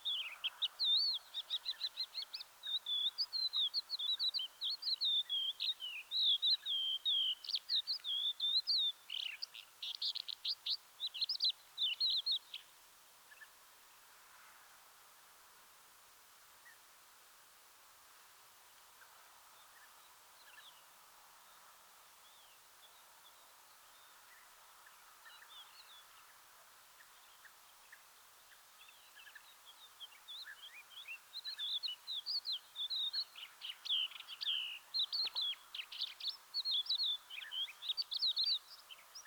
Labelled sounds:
Crested Lark (Galerida cristata)
- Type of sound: song